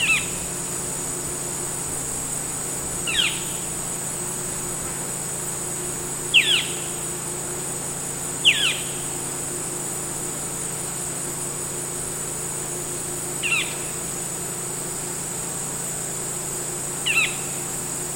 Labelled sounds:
Halmahera Cuckooshrike (Edolisoma parvulum)
- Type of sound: call